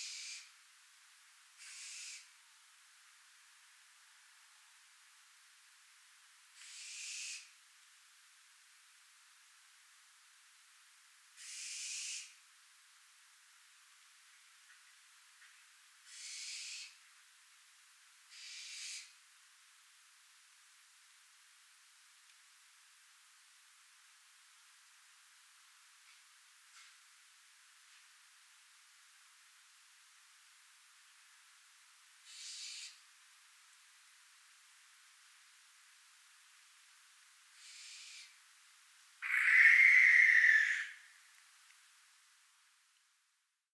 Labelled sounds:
Western Barn Owl (Tyto alba)